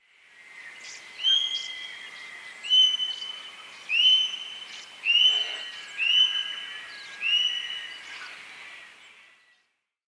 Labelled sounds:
Australian King Parrot (Alisterus scapularis)
- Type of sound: call
- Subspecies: scapularis
- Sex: male
- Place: Barren Grounds, New South Wales, Australia
- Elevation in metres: 600
- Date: 2013-11-24 10:30